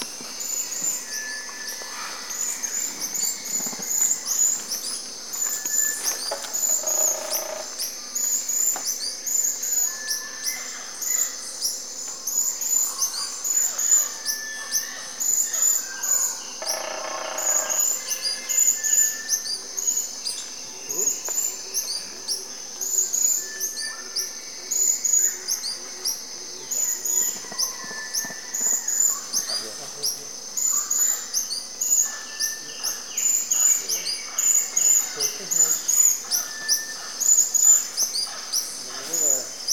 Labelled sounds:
Straight-billed Hermit (Phaethornis bourcieri)
- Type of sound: song
- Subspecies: bourcieri
- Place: Ramal do Noca, Rio Branco, Acre, Brazil
- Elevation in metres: 200
- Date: 2018-08-02 08:15